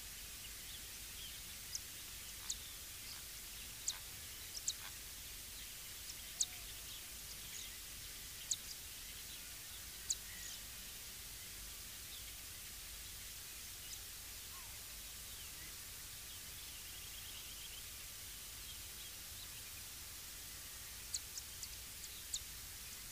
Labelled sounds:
Zitting Cisticola (Cisticola juncidis)
- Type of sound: call